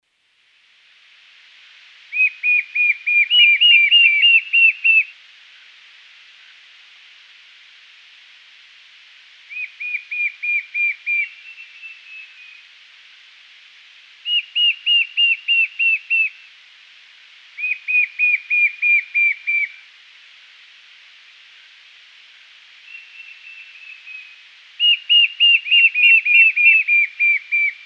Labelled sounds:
White-shouldered Fire-eye (Pyriglena leucoptera)
- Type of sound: song
- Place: PN Iguazu-Macuco, Misiones, Argentina
- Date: 1993-01-09